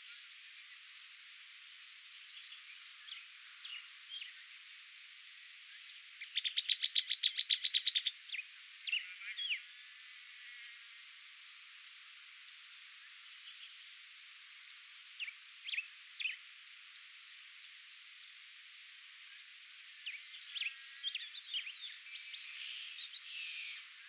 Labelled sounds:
Dusky-tailed Canastero (Pseudasthenes humicola)
- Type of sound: song